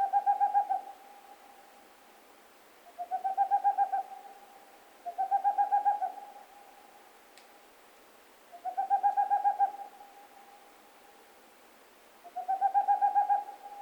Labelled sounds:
Boreal Owl (Aegolius funereus)
- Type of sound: song